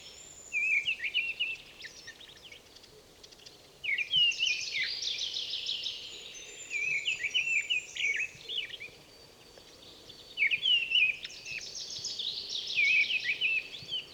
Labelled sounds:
Mistle Thrush (Turdus viscivorus)
- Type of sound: song
- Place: Viry, Jura, Bourgogne-Franche-Comté, France
- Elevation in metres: 800
- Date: 2021-02-28 15:00